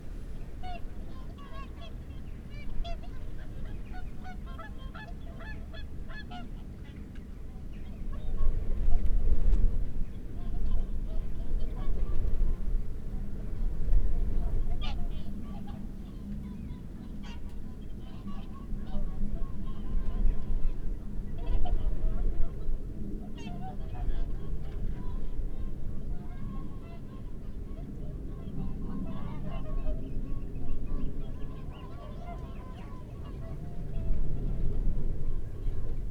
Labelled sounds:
Whooper Swan (Cygnus cygnus)
- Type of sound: call, flight call
- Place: Ruthwell, Dumfries and Galloway, Scotland, United Kingdom
- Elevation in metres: 10
- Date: 2022-01-29 06:58